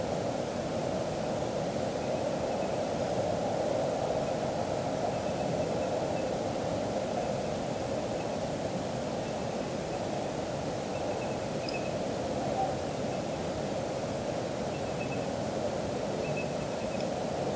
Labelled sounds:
Eurasian Whimbrel (Numenius phaeopus)
- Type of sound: nocturnal flight call
- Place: Great Britain (near Leeds), West Yorkshire, England, United Kingdom
- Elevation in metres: 110
- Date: 2022-07-02 01:15
- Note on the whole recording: Whimbrel over home 2 7 2022